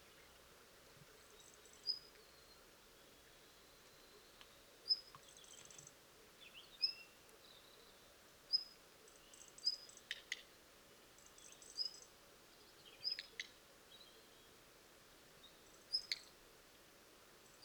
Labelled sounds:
Black Redstart (Phoenicurus ochruros)
- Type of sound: call